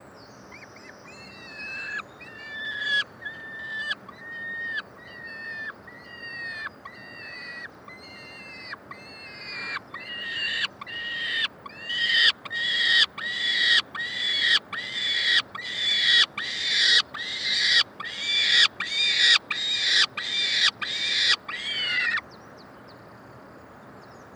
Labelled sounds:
Peregrine Falcon (Falco peregrinus)
- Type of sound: begging call, hatchling or nestling
- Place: Kielder Forest, Northumberland, England, United Kingdom
- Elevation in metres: 200
- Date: 2004-06-04 06:00